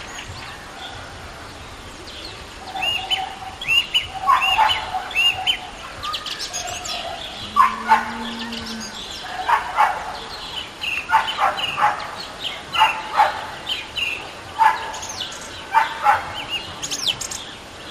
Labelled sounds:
Song Thrush (Turdus philomelos)
- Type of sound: song